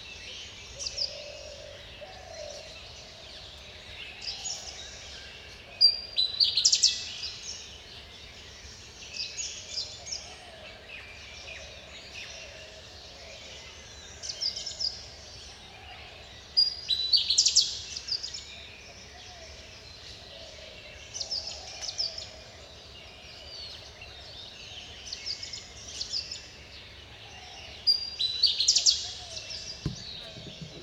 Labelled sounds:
Pale-footed Bush Warbler (Urosphena pallidipes)
- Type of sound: song